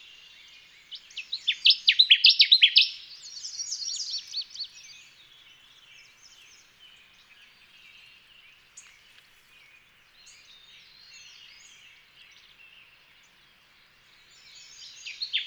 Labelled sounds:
Connecticut Warbler (Oporornis agilis)